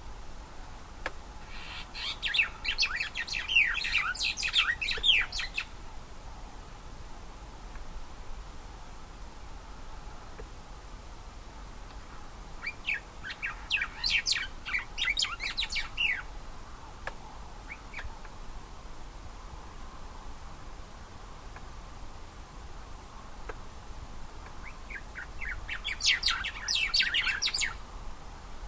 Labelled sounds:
White-browed Sparrow-Weaver (Plocepasser mahali)
- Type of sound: call